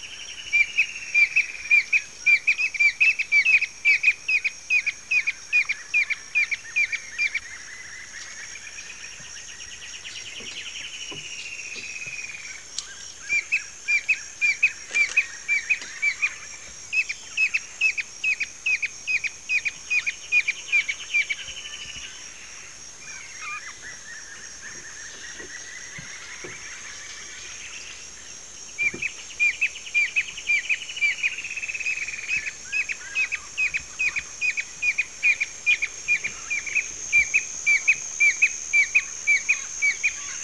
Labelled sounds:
Klages's Antwren (Myrmotherula klagesi)